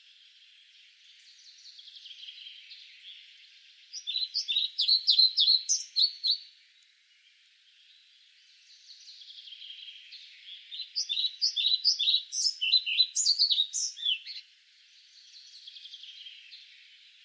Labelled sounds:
European Pied Flycatcher (Ficedula hypoleuca)
- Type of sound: song